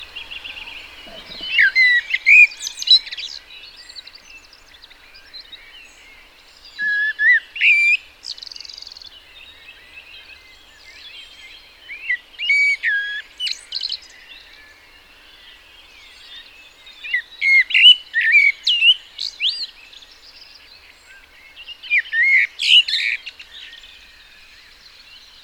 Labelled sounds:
Common Blackbird (Turdus merula)
- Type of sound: song
- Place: Ordizan, Hautes-Pyrénées, Languedoc-Roussillon Midi-Pyrénées, France
- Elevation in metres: 500
- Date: 2016-06-15 07:30